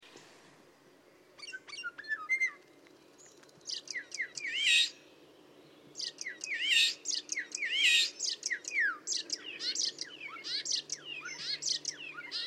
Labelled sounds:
Common Starling (Sturnus vulgaris)
- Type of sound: song
- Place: Bialowieza, Poland
- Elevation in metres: 160
- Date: 2012-04-27